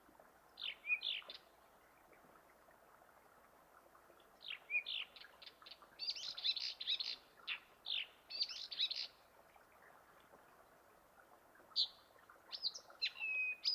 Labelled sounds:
Blyth's Reed Warbler (Acrocephalus dumetorum)
- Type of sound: song